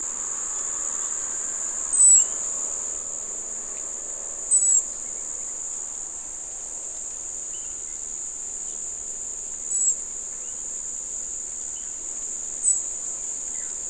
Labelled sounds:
Western Spindalis (Spindalis zena)
- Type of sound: call
- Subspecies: benedicti
- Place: Cozumel Island, Quintana Roo, Mexico
- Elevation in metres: 0
- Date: 1998-12-01 07:00
- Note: ID certainty 100%. (Archiv. tape 71 side A track 53 seq. A)